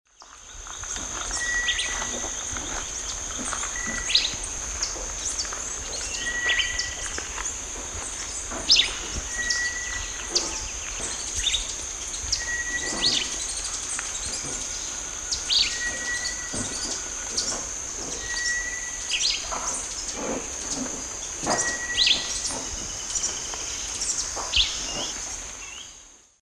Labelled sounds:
Yellow-green Vireo (Vireo flavoviridis)
- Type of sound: song
- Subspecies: flavoviridis
- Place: Orellana: 'Maxus' road km 37 (27 km SSE Pompeya), Ecuador
- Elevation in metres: 275